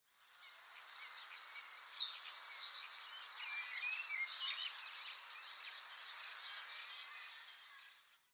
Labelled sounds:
Eurasian Wren (Troglodytes troglodytes)
- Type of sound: song
- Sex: male
- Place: Estuário do Âncora, Caminha, Viana do Castelo, Portugal
- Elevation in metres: 0
- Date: 2022-05-21 11:26